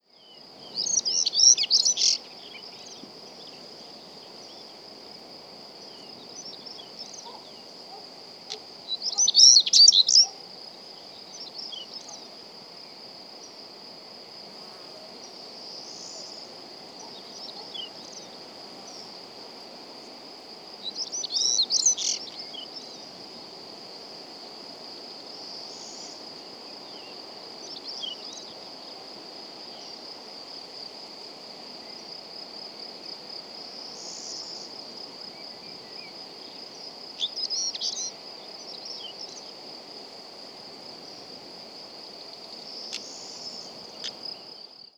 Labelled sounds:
European Stonechat (Saxicola rubicola)
- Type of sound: call, song
- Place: Roussayrolles, Tarn, Occitanie, France
- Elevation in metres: 480
- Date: 2020-05-16 17:30